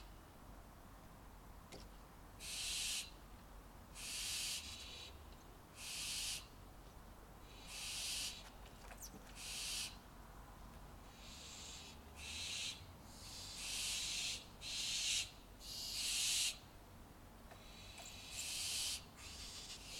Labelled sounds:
Western Barn Owl (Tyto alba)
- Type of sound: begging call